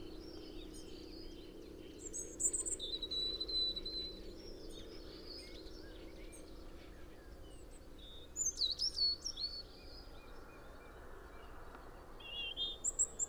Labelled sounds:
European Robin (Erithacus rubecula)
- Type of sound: song
- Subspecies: melophilus
- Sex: male
- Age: adult
- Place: Ryedale District (near West Lutton), North Yorkshire, England, United Kingdom
- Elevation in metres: 100
- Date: 2022-04-15 08:23